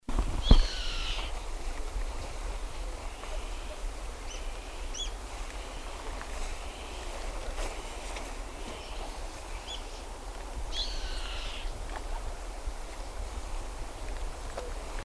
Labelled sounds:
Yellow-headed Caracara (Milvago chimachima)
- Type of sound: call
- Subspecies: chimachima
- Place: Camino hacia Agulhas Negras (bosque de Araucarias)_PN Itatiaia_Rio de Janeiro, Brazil
- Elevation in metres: 2100
- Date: 2004-02-20